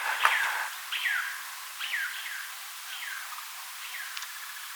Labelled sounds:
Grey-headed Bristlebill (Bleda canicapillus)
- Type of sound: call
- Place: Bouna, Savanes, Ivory Coast
- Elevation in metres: 200
- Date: 2018-01-26 07:00
- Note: in gallery forest: distinctive calls, apparently from two birds with first three calls from closer bird and then three from a more distant bird